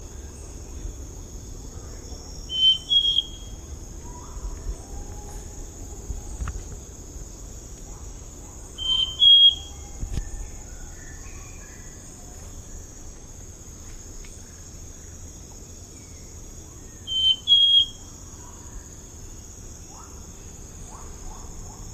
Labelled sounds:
Rufous-winged Philentoma (Philentoma pyrhoptera)
- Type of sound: song
- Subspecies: pyrhoptera
- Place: Panti Bird Sanctuary, Johor, Malaysia
- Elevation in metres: 50
- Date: 2011-07-17